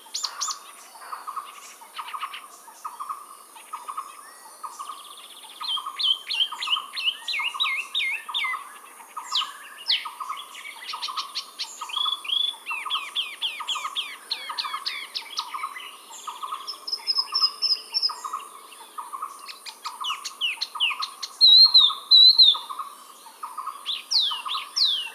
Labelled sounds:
Spot-throated Babbler (Pellorneum albiventre)
- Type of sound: song